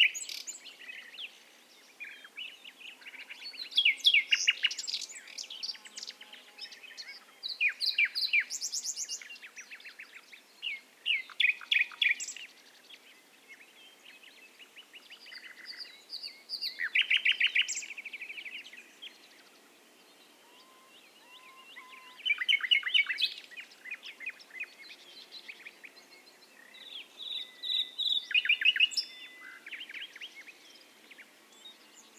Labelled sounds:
Common Nightingale (Luscinia megarhynchos)
- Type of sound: song